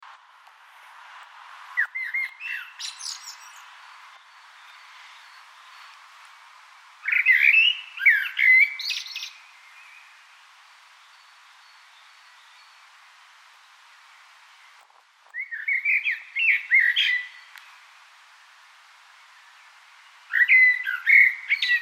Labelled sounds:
Common Blackbird (Turdus merula)
- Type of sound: song
- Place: Wilhelmshaven, Niedersachsen, Germany
- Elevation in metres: 4
- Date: 2015-03-08 05:47
- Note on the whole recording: City Thrush, urban area, in background the individual of XC216363 can be heard